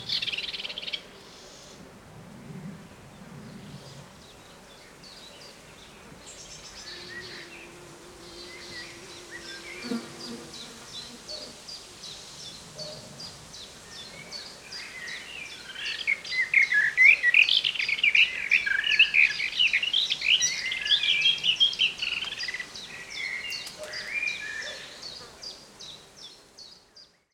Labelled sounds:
Garden Warbler (Sylvia borin)